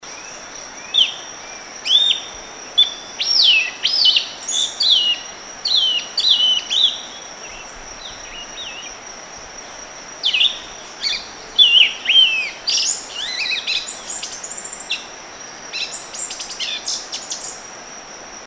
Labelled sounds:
Yellow-legged Thrush (Turdus flavipes)
- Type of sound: song
- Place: RPPN Serra Bonita, Camacan, Bahia, Brazil
- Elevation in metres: 750
- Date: 2009-01-21 8:05